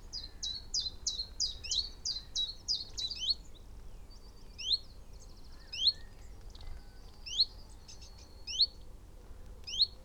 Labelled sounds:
Common Chiffchaff (Phylloscopus collybita)